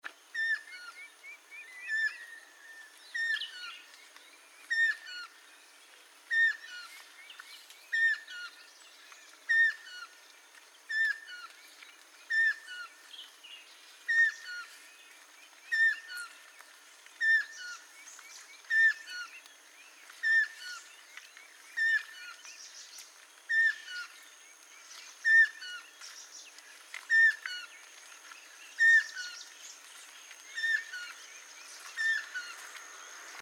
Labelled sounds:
Stork-billed Kingfisher (Pelargopsis capensis)
- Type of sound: call
- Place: Pale-Velsao, Goa, India
- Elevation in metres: 0
- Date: 2021-06-23 07:50